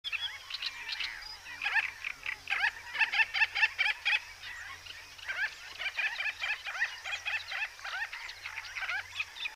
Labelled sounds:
Gull-billed Tern (Gelochelidon nilotica)
- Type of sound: flight call
- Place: brazo del este, sevilla, andalucía, Spain
- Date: 2016-04-21
- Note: Grabada en la cercanía relativa de un tractor arando un terreno para prepararlo para sembrar arroz